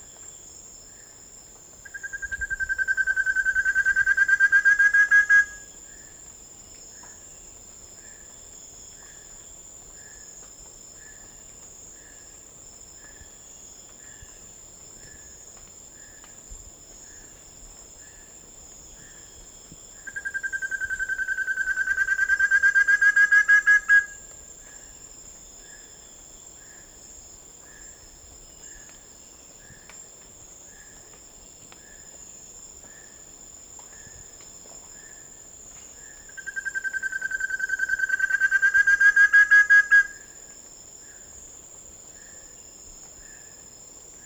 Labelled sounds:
Black-headed Antthrush (Formicarius nigricapillus)
- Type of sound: song